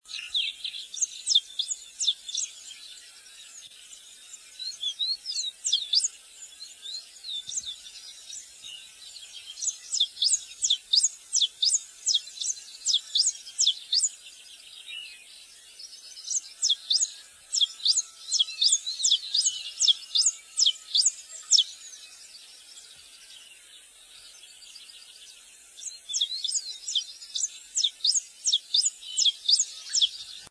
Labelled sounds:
Blue-and-yellow Tanager (Rauenia bonariensis)
- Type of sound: song
- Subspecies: schulzei
- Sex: male
- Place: Las Lajas, Paclín, Catamarca, Argentina
- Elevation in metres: 1100
- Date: 2005-11-20 06:00
- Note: Songs of a perched male tanager